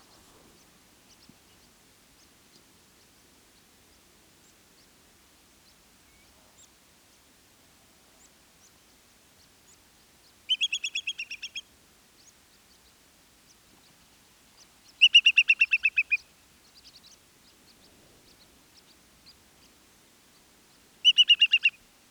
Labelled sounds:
Eurasian Whimbrel (Numenius phaeopus)